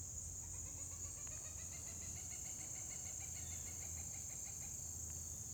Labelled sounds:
Cooper's Hawk (Accipiter cooperii)
- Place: 3 (near Poolesville), Montgomery County, Maryland, United States
- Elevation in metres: 60
- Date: 2020-09-27 17:00
- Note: Walking through forest edge/meadow habitat, heard this call coming from a more densely wooded area. There were a lot of blue jays vocalizing nearby but I've never heard this weird laughing kookaburra-esque sound